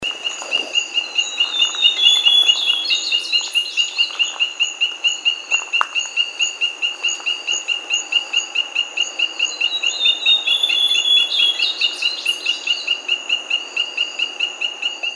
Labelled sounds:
Amazonian Grosbeak (Cyanoloxia rothschildii)
- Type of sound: song
- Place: Brownsberg, Suriname
- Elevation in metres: 460
- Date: 2011-03-16 16:12
- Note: Response to playback from a male (unseen) about 2m up in dense understory of old treefall